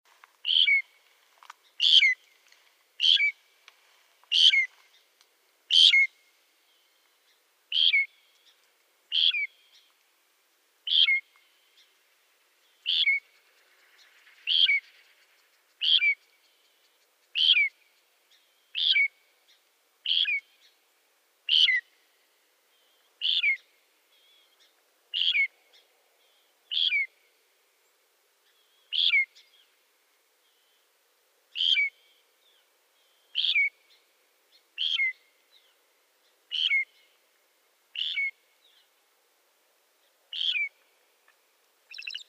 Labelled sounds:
Loggerhead Shrike (Lanius ludovicianus)
- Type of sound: song
- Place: San Bernardino National Wildlife Refuge, Cochise County, Arizona, United States
- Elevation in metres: 1100
- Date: 2014-01-30 08:19